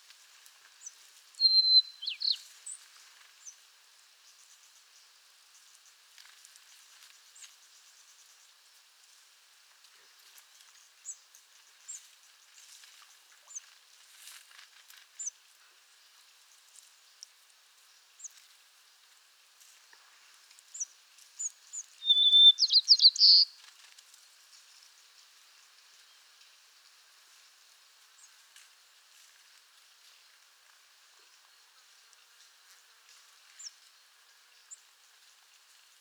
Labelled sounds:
White-crowned Sparrow (Zonotrichia leucophrys)
- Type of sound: song